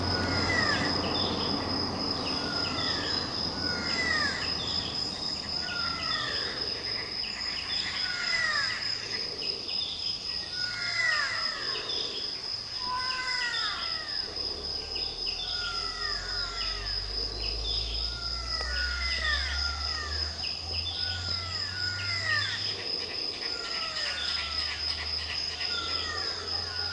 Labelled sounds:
Sickle-billed Vanga (Falculea palliata)
- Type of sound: call
- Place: Mahajanga Province; Ankarafantsika National Park, Madagascar
- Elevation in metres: 180
- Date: 2017-11-24 05:00
- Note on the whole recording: Noisy by the park HQ, this is a longer series than the "crying baby" set uploaded earlier